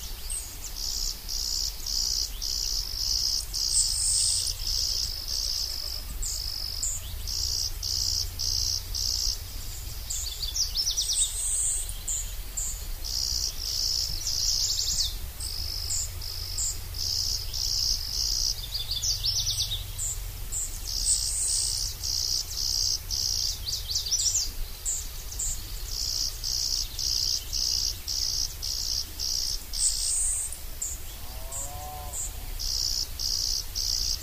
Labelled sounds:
Clay-colored Sparrow (Spizella pallida)
- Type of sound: song